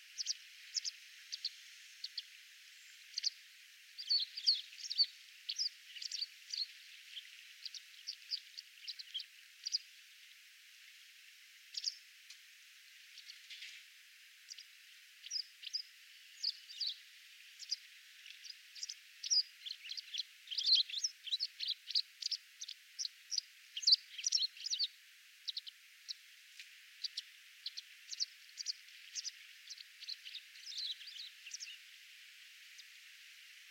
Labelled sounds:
White Wagtail (Motacilla alba)
- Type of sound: song